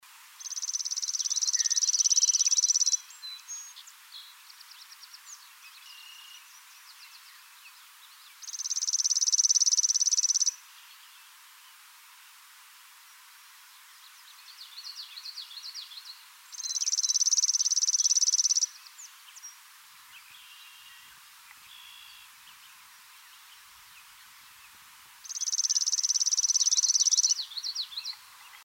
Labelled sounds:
Chipping Sparrow (Spizella passerina)
- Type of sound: song
- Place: Indian Springs Metropark, Oakland County, Michigan, United States
- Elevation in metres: 300
- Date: 2016-06-03 10:00
- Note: Same bird as XC392868. Editing: High-pass filter, cutoff frequency 1kHz, some amplification. Equipment: Olympus WS-822 digital recorder with Audio-technica ATR 6550 shotgun